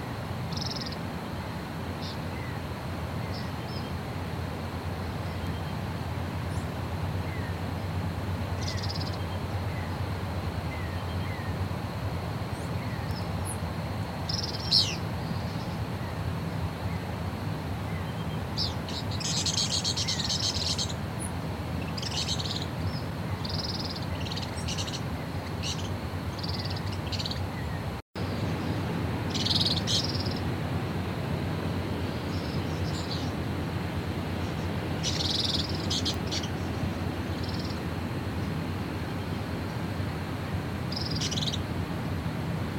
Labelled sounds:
Coopmans's Elaenia (Elaenia brachyptera)
- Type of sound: call